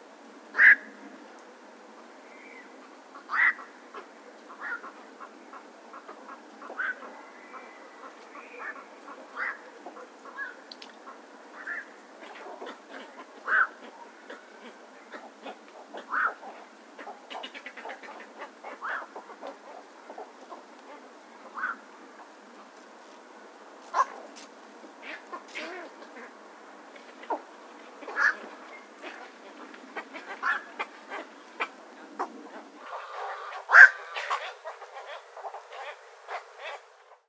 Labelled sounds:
Western Cattle Egret (Bubulcus ibis)
- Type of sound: call